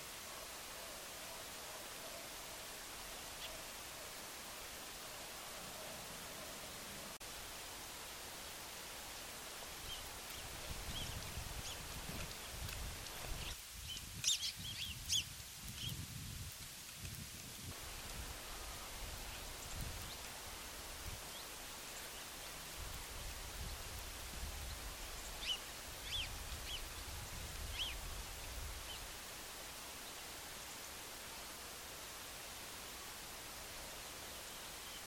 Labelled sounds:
Spanish Sparrow (Passer hispaniolensis)
- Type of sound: call